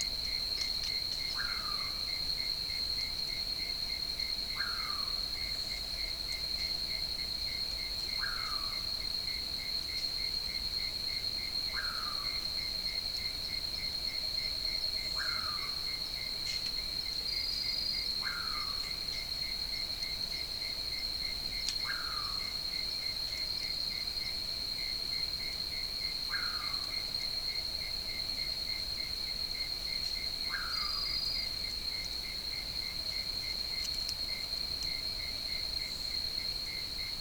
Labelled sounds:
Ocellated Poorwill (Nyctiphrynus ocellatus)
- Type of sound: song